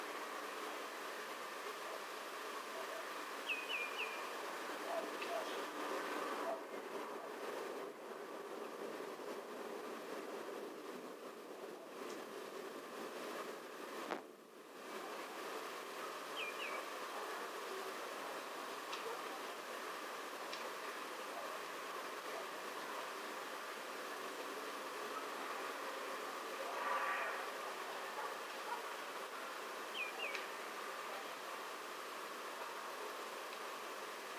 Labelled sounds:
Common Greenshank (Tringa nebularia)
- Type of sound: nocturnal flight call
- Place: Plaça Vila VNG - Catalunya, Spain
- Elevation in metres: 20
- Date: 2021-05-11 01:09